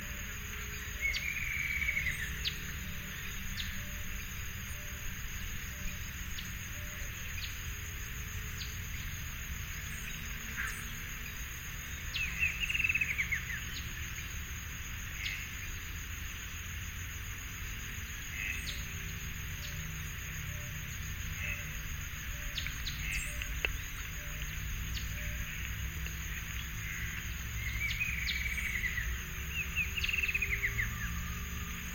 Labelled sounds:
Rufous-margined Antwren (Herpsilochmus rufimarginatus)
- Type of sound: song
- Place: Urussanga, Santa Catarina, Brazil
- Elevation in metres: 170
- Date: 2014-02-23 09:30